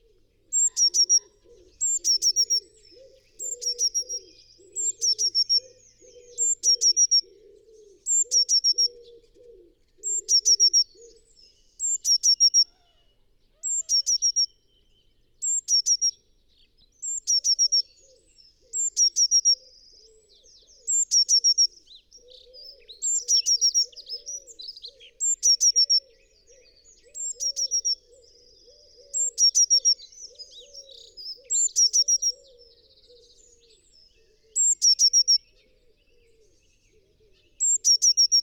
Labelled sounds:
Eurasian Blue Tit (Cyanistes caeruleus)
- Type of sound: song
- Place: Ryedale District (near Helperthorpe), North Yorkshire, England, United Kingdom
- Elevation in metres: 80
- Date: 2016-05-10 05:05